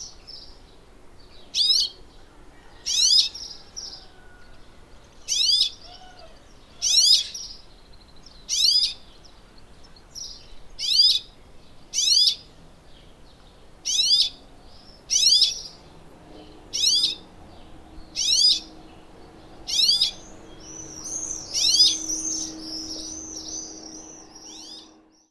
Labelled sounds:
Rock Sparrow (Petronia petronia)
- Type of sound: song